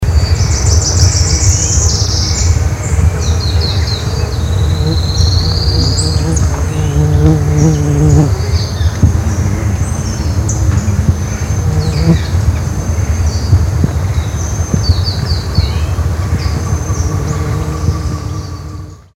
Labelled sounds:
Foothill Elaenia (Myiopagis olallai)
- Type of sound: song
- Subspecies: olallai
- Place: Morona-Santiago: e-slope Cord. de Cutucú: Uuntsuants, Ecuador
- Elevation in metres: 1000
- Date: 2002-01-28 14:50